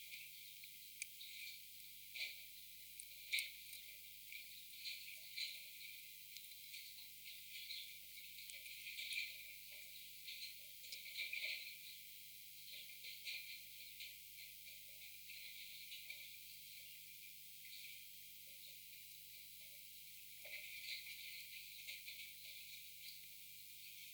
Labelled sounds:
Cyprian Plump Bush-cricket (Isophya mavromoustakisi)
- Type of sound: calling song